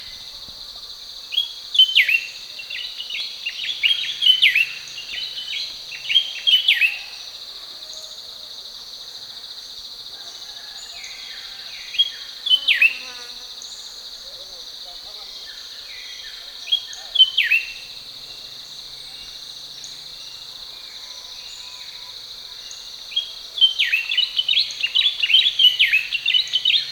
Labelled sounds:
Kretschmer's Longbill (Macrosphenus kretschmeri)
- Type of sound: song
- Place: Amani Mountain Reserve, Tanga, Tanzania
- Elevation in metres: 1100
- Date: 2019-04-06 07:00